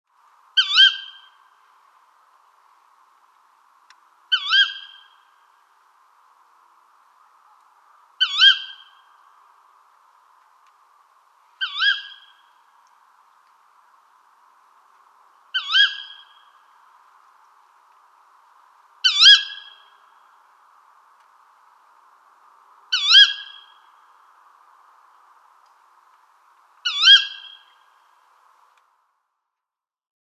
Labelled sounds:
Tawny Owl (Strix aluco)
- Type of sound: begging call
- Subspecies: aluco
- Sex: female
- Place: Powiat żyrardowski, Mazowieckie, Poland
- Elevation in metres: 120
- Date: 2022-05-09 01:00